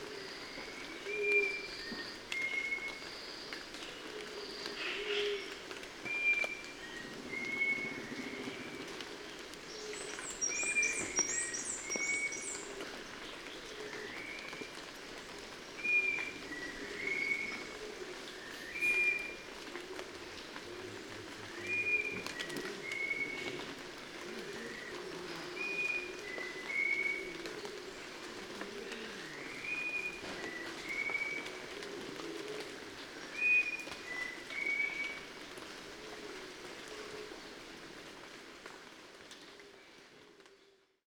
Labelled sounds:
Chestnut-breasted Cuckoo (Cacomantis castaneiventris)
- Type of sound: song